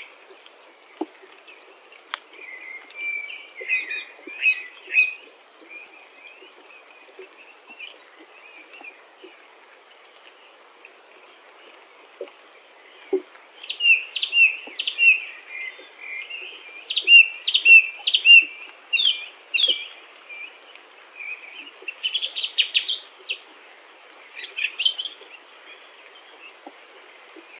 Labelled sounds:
Song Thrush (Turdus philomelos)
- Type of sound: song